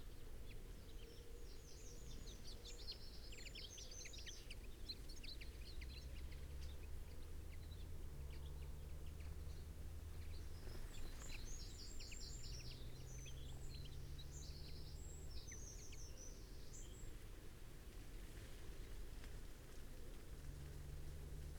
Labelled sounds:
European Goldfinch (Carduelis carduelis)